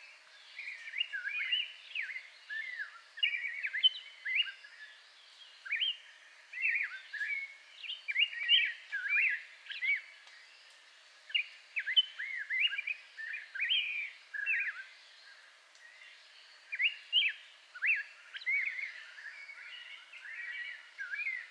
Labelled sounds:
Rufous-backed Thrush (Turdus rufopalliatus)
- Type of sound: song